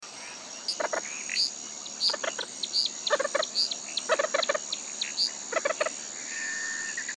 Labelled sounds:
Lesser Moorhen (Paragallinula angulata)
- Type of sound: call
- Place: Kamfinsa Area, Copperbelt Province, Zambia
- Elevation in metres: 1200
- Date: 2023-02-09
- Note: resident pair at dam on farm